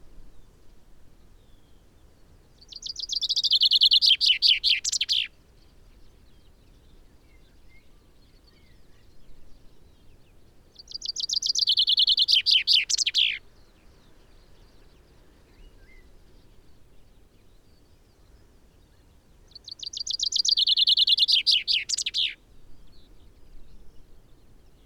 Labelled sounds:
Common Chaffinch (Fringilla coelebs)
- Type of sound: song
- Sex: male
- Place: Ryedale District (near Helperthorpe), North Yorkshire, England, United Kingdom
- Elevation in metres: 80
- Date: 2014-04-26 07:46